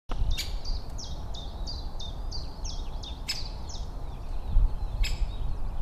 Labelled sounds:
Great Spotted Woodpecker (Dendrocopos major)
- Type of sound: call
- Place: Dahme-Spreewald (near Heidesee), Brandenburg, Germany
- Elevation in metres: 30
- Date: 2014-03-31 15:30